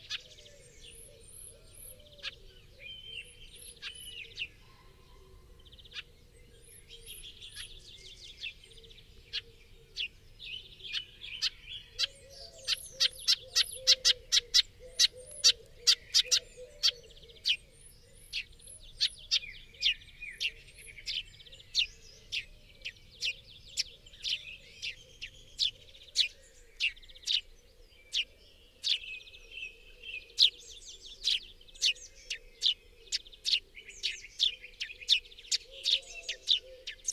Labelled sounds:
Eurasian Blue Tit (Cyanistes caeruleus)
- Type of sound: song